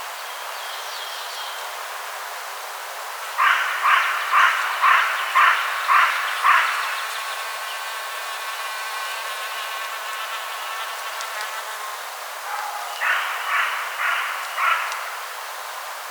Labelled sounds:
Carrion Crow (Corvus corone)
- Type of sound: call